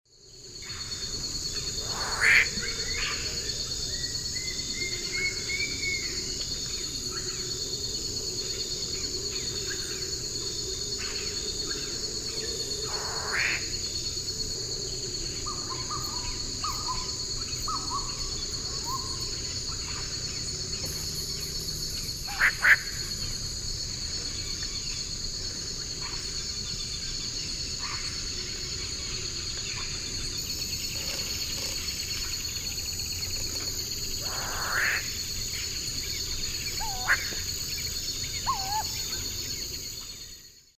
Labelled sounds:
Purple-throated Fruitcrow (Querula purpurata)
- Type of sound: call, calls
- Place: Orellana: Laguna Añangu ('Napo Wildlife Center'), s-bank Río Napo, Ecuador
- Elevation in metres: 240